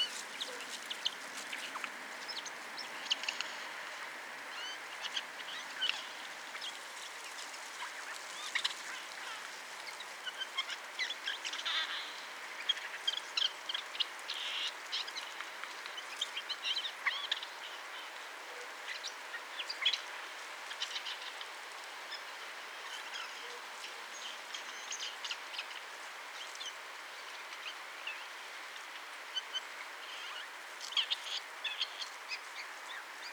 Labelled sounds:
Eurasian Jay (Garrulus glandarius)